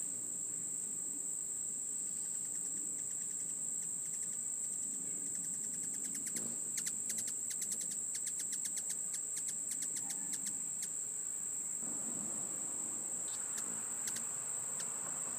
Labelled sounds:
Ruby-throated Hummingbird (Archilochus colubris)
- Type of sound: call